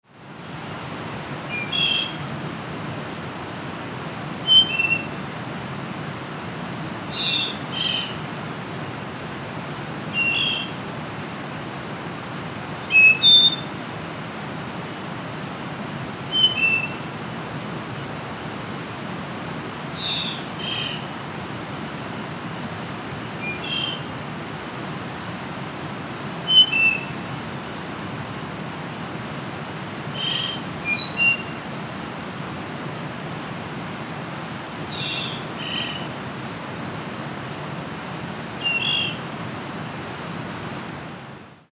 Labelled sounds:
Speckled Nightingale-Thrush (Catharus maculatus)
- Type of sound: song
- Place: Jujuy: PN Calilegua: Arroyo del Medio, Argentina
- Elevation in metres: 1000
- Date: 2000-02-12 19:00
- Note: Tape ref. B 383-396